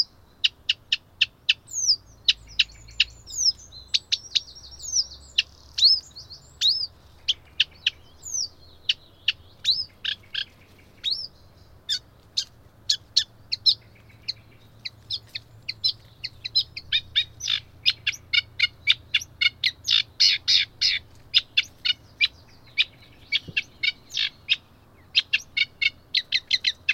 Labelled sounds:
Eurasian Reed Warbler (Acrocephalus scirpaceus)
- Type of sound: song